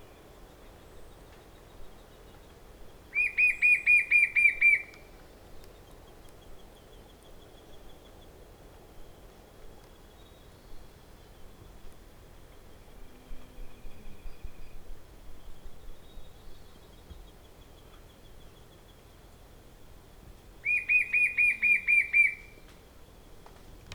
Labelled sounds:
White-shouldered Fire-eye (Pyriglena leucoptera)
- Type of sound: song